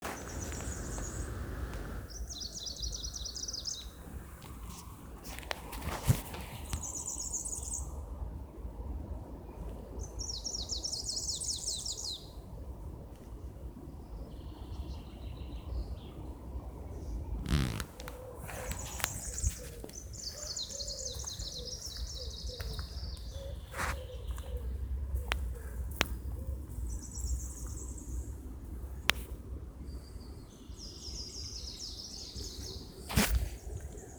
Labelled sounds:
Greenish Warbler (Phylloscopus trochiloides)
- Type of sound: song
- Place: Poznań, Poznań, wielkopolskie, Poland
- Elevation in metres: 80
- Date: 2017-06-11 06:30